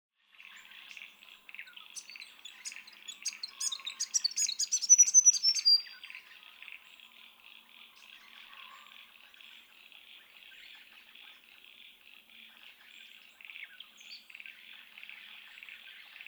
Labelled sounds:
Grey Fantail (Rhipidura albiscapa)
- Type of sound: song
- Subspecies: alisteri
- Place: Goldie, Macedon Ranges Shire, Victoria, Australia
- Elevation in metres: 550
- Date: 2020-09-10 08:45